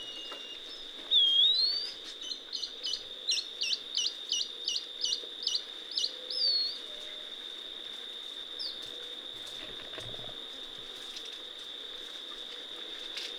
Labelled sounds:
Rusty-margined Flycatcher (Myiozetetes cayanensis)
- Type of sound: song